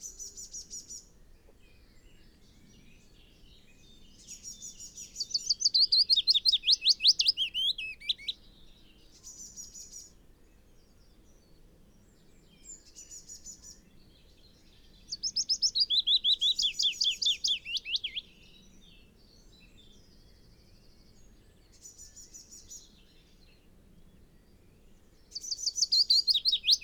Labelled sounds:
Willow Warbler (Phylloscopus trochilus)
- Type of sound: song